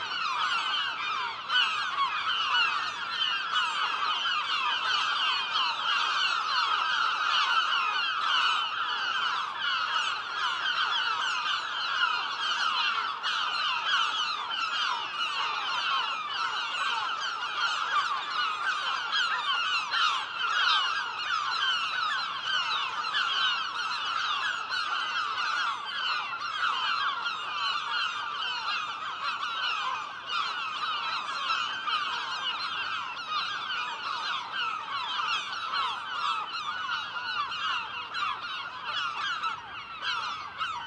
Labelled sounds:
European Herring Gull (Larus argentatus)
- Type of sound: call